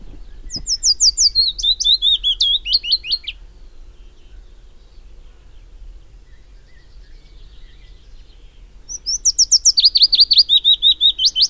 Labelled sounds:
Willow Warbler (Phylloscopus trochilus)
- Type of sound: song
- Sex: male
- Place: Ryedale District (near West Lutton), North Yorkshire, England, United Kingdom
- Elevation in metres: 100
- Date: 2012-05-05 09:12
- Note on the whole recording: Willow warbler soundscape ... not filtered ... parabolic ... just a bit loud